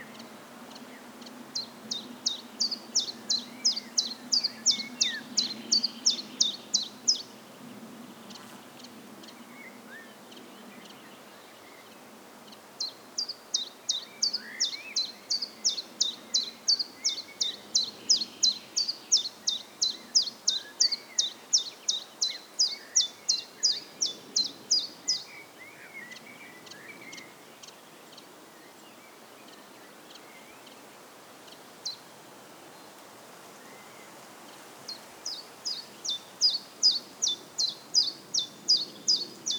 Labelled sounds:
Common Chiffchaff (Phylloscopus collybita)
- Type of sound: song